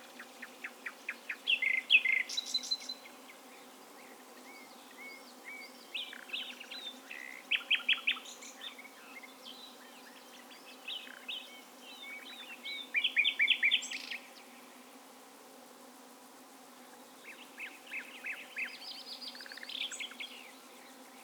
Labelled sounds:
Common Nightingale (Luscinia megarhynchos)
- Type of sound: song